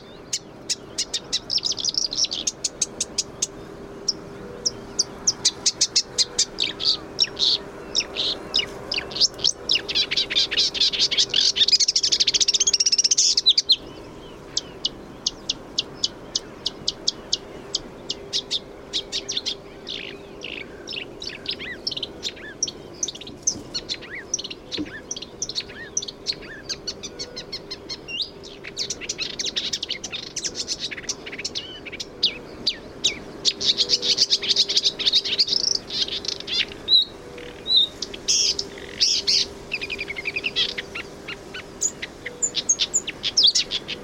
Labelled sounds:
Marsh Warbler (Acrocephalus palustris)
- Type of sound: song